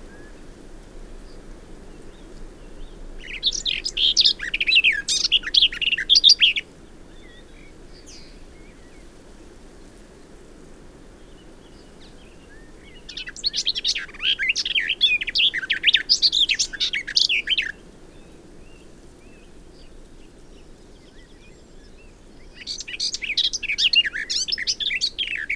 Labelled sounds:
Garden Warbler (Sylvia borin)
- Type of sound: song